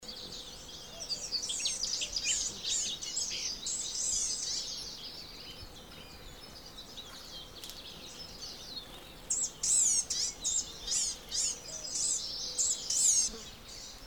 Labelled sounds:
Blue-grey Gnatcatcher (Polioptila caerulea)
- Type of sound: call
- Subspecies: amoenissima
- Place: Meling Ranch, Sierra San Pedro Martir, Baja California, Mexico
- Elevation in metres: 600
- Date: 2006-05-11